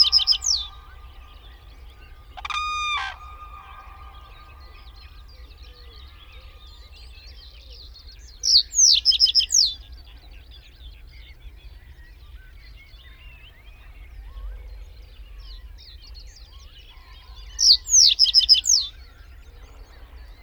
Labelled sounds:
Common Reed Bunting (Emberiza schoeniclus)
- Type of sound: song